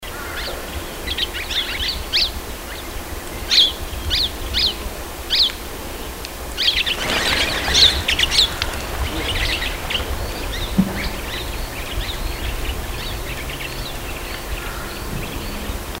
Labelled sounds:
Plain Mountain Finch (Leucosticte nemoricola)
- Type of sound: call
- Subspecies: nemoricola
- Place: Tobacco field below Chele La, Bhutan
- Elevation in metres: 3800
- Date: 2012-11-04 10:30